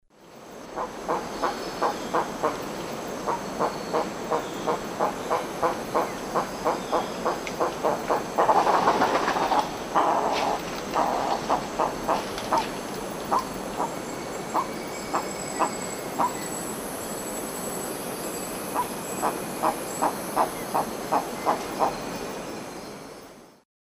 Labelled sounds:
Baudo Guan (Penelope ortoni)
- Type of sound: alarm call
- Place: Esmeraldas: Playa de Oro, foothill zone ca. 7 km E of village, Río Santiago, Ecuador
- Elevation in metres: 400
- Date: 1997-09-16
- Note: Moore et al. 2013: Bird Sounds of Ecuador DVD Same birds as previous cut